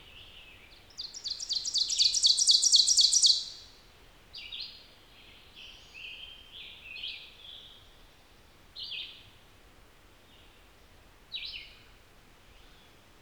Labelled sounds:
Ovenbird (Seiurus aurocapilla)
- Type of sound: song
- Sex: male
- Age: adult
- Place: Bankhead National Forest, Lawrence County, Alabama, United States
- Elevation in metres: 320
- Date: 2020-04-24 10:30
- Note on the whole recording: Bird singing from a perch in a dead tree in a mixed woodland on a ridge